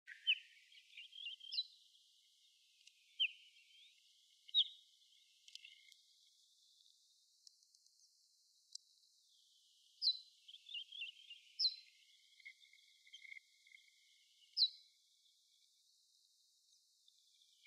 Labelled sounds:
Ortolan Bunting (Emberiza hortulana)
- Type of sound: call, song
- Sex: male
- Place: Boden, Norrbotten County, Sweden
- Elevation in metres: 30
- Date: 2013-05-21 16:00